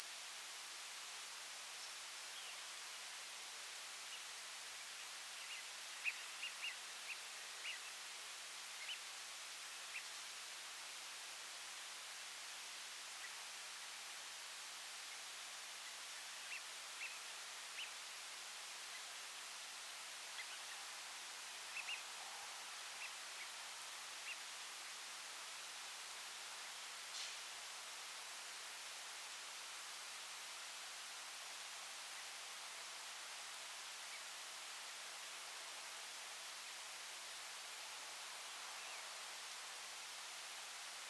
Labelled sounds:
Eurasian Wigeon (Mareca penelope)
- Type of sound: nocturnal flight call
- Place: Belton Woods, Grantham, United Kingdom
- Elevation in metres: 130
- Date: 2021-03-20 22:00